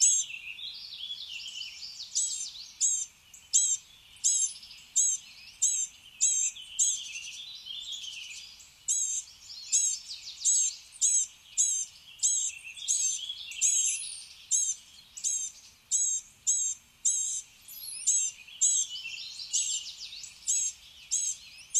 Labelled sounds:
Blue-grey Gnatcatcher (Polioptila caerulea)
- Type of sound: song